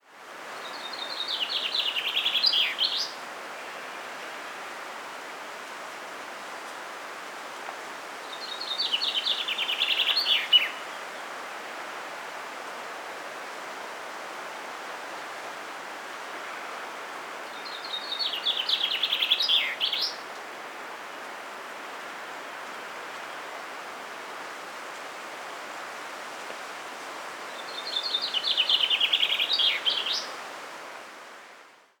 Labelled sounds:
Common Chaffinch (Fringilla coelebs)
- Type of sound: song
- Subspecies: maderensis
- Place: Madeira, Madeira, Portugal
- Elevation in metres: 550
- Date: 2016-05-02 16:35